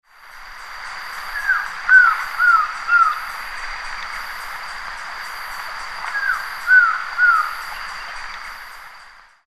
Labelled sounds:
Black-throated Trogon (Trogon rufus)
- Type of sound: song
- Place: Yacutinga Lodge, Andresito, Misiones, Argentina
- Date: 2003-03-20